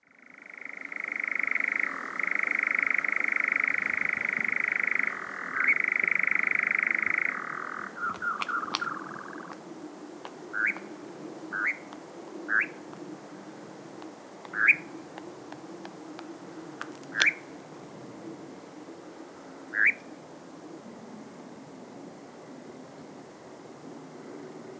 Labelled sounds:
European Nightjar (Caprimulgus europaeus)
- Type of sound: call, song
- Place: Rozendaal, Rozendaal, Gelderland, Netherlands
- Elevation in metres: 60
- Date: 2019-06-18 23:00